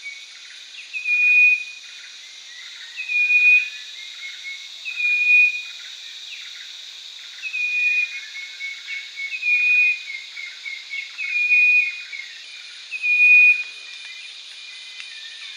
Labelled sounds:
Striped Wren-Babbler (Kenopia striata)
- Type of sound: song